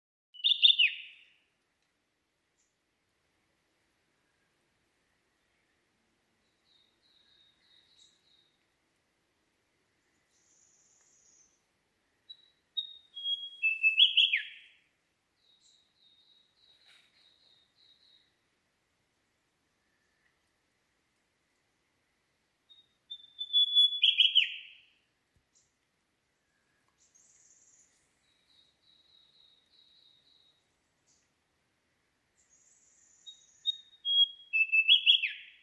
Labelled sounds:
Grey-bellied Tesia (Tesia cyaniventer)
- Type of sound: call
- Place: Lampelri, Bhutan
- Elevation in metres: 2400
- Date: 2020-04-17 12:00